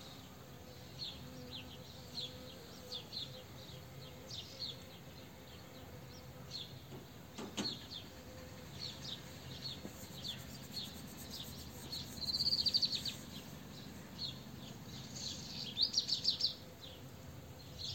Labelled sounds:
Black Redstart (Phoenicurus ochruros)
- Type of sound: song